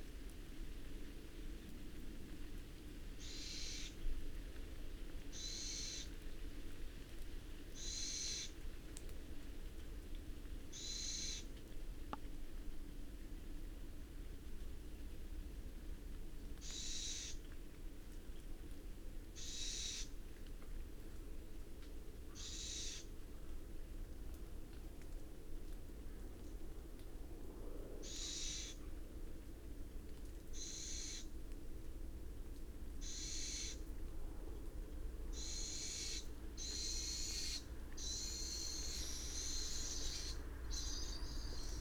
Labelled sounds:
Little Owl (Athene noctua)
- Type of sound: call